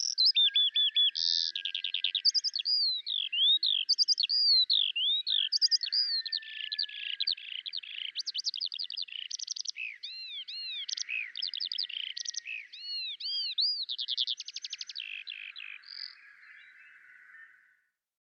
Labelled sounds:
Eurasian Skylark (Alauda arvensis)
- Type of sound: song